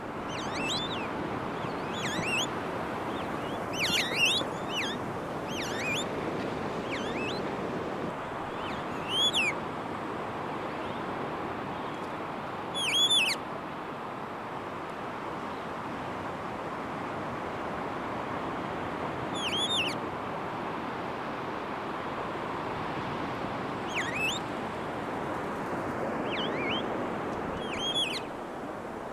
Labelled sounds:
Tristram's Starling (Onychognathus tristramii)
- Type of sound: flight call, song
- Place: المغسيل, محافظة ظفار, Oman
- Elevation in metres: 20
- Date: 2023-11-02 15:00